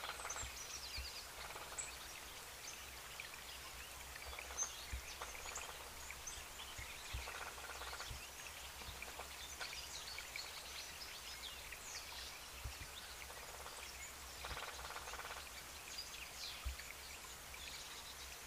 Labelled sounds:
Lesser Spotted Woodpecker (Dryobates minor)